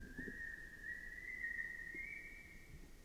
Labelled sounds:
Eurasian Pygmy Owl (Glaucidium passerinum)
- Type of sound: song
- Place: Bäcksjön, Umeå, Västerbottens län, Sweden
- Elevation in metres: 70
- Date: 2018-03-28 19:30